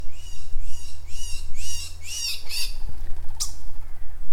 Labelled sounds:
Common Starling (Sturnus vulgaris)
- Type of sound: alarm call
- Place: Altenburger Land (near Windischleuba), Thuringia, Germany
- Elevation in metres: 170
- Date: 2022-08-30 09:00
- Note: Bird screaming in Sparrowhawk's claws. The sound at 3.5 sec is made when Starling was let go and flew away (Sparrowhawk was flying with the Starling captured, but let it when met me)